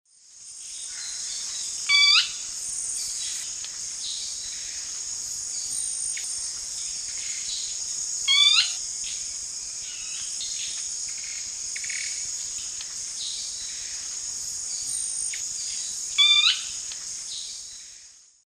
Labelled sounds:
Brownish Twistwing (Cnipodectes subbrunneus)
- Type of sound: song
- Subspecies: minor
- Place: Sucumbíos: Imuyacocha (Lagartococha), Ecuador
- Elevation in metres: 190